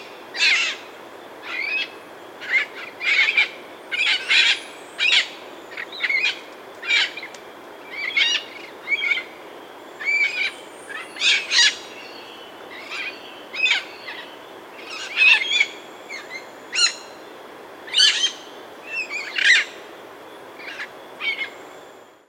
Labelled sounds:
Golden-plumed Parakeet (Leptosittaca branickii)
- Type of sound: call